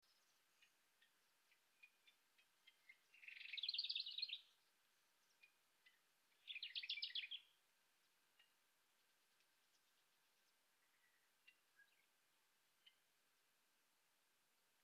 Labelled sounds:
Radde's Warbler (Phylloscopus schwarzi)
- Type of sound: song
- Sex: male
- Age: adult
- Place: 南汇, Shanghai, Shanghai, China
- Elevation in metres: 0
- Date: 2023-05-07 05:59